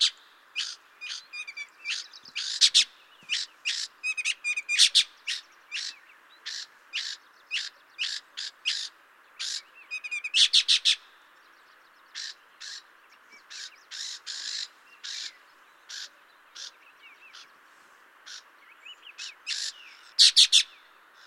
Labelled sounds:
Giant Babax (Pterorhinus waddelli)
- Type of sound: call